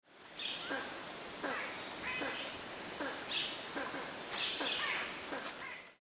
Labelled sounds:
Cachar Bulbul (Iole cacharensis)
- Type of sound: call
- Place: Dosdewa Forest Trail, Karimganj, Assam, India
- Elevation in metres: 202
- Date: 2018-11-10 10:00